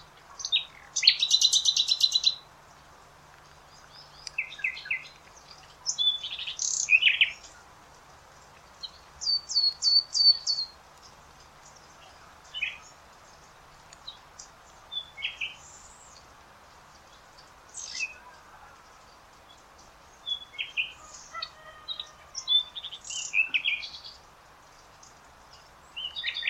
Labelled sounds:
Common Nightingale (Luscinia megarhynchos)
- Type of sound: song